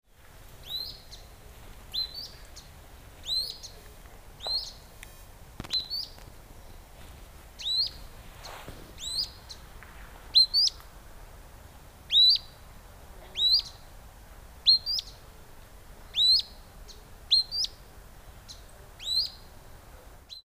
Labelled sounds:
Grey-bellied Spinetail (Synallaxis cinerascens)
- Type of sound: call
- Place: Campos do Jordão, São Paulo, Brazil
- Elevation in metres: 1500
- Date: 2010-08-25 12:08
- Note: close in little undergrowth of Auracaria